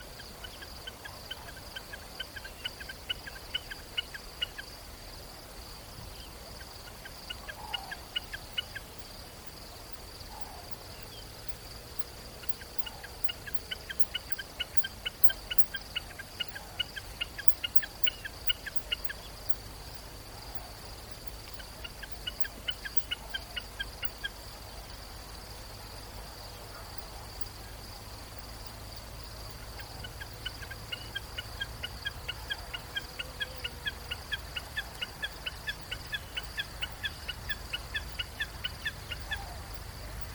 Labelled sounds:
Common Snipe (Gallinago gallinago)
- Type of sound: song
- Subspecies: gallinago
- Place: Kuligow, Mazowieckie region, Poland
- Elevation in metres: 60
- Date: 2011-05-28
- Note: display song, given from the ground. In the background barking of a roe deer